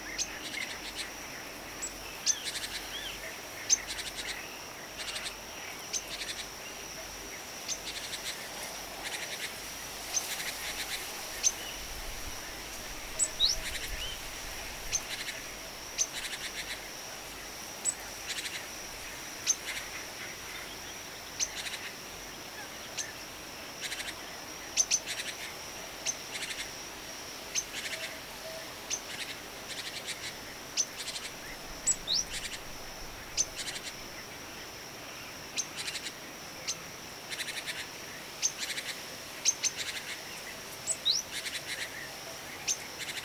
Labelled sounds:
Great Tit (Parus major)
- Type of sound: song